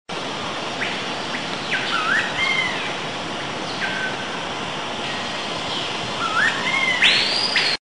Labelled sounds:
Scaly-breasted Woodpecker (Celeus grammicus)
- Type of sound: song
- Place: Reserva de Desenvolvimento Sustentável Amanã, Amazonas, Brazil
- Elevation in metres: 70
- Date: 2004-02-23 07:00
- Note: land forest. There is a space of about 15 seconds between the sequences